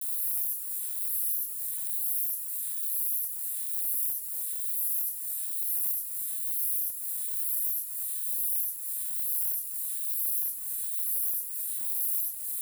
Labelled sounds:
Stripe-winged Grasshopper (Stenobothrus lineatus)
- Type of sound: courtship song
- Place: Terletse Heide, Netherlands
- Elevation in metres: 80
- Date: 1993-08-30